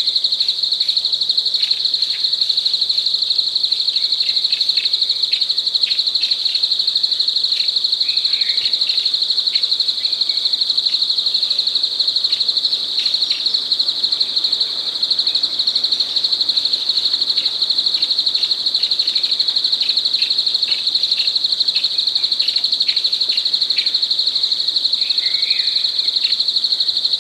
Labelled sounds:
Tanzanian Illadopsis (Illadopsis distans)